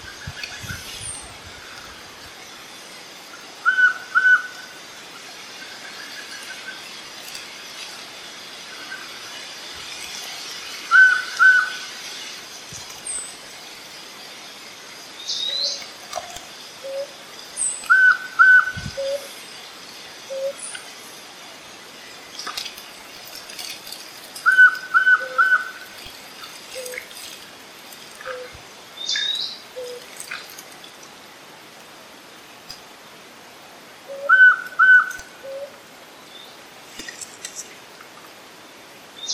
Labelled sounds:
East Brazilian Pygmy Owl (Glaucidium minutissimum)
- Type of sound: song